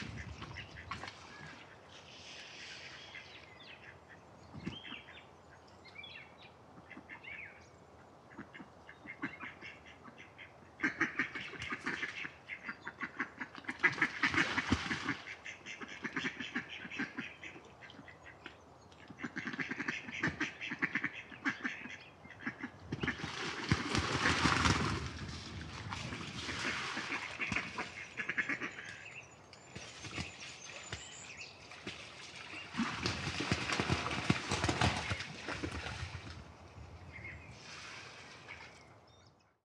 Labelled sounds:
Mallard (Anas platyrhynchos)
- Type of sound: call